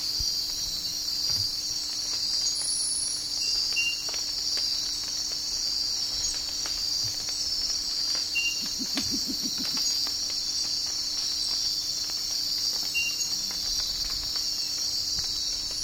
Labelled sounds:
Spectacled Owl (Pulsatrix perspicillata)